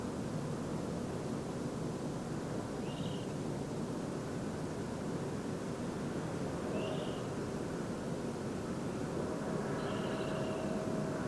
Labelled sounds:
Water Rail (Rallus aquaticus)
- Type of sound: nocturnal flight call
- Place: Moeskroen, Henegouwen, Waals Gewest, Belgium
- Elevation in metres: 30
- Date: 2020-06-11 01:23